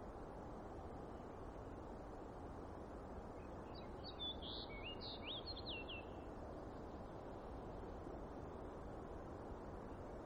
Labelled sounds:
Red Fox Sparrow (Passerella iliaca)
- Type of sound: song